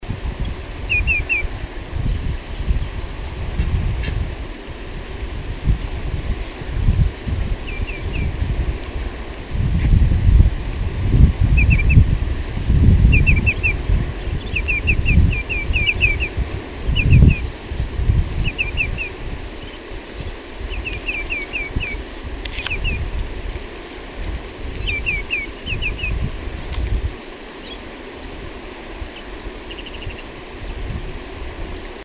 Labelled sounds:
Common Greenshank (Tringa nebularia)
- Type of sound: flight call
- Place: Fangyuan Township, Changhua County, Taiwan
- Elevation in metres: 0
- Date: 2012-08-18
- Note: Flight calls given by individuals flying overhead. Kentish Plover trembling alarm call can be heard at 0:29